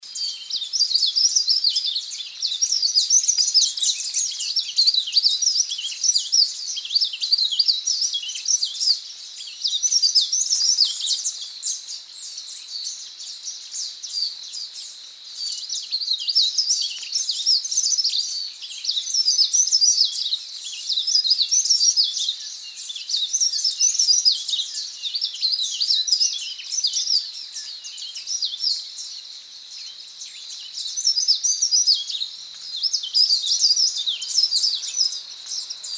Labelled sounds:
Negros Leaf Warbler (Phylloscopus nigrorum)
- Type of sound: song
- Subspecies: mindanensis
- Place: New Bataan, Compostela Valley, Davao Region, Philippines
- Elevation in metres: 1100
- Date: 2020-02-12 06:49